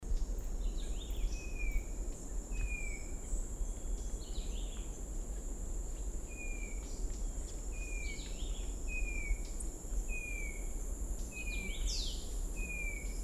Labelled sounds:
Slaty-capped Shrike-Vireo (Vireolanius leucotis)
- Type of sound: song
- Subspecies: leucotis
- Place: Nuevo Mundo, Resguardo Indígena Jardín de la Sierra, Orito, Putumayo, Colombia
- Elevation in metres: 1000
- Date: 2016-05-23 17:30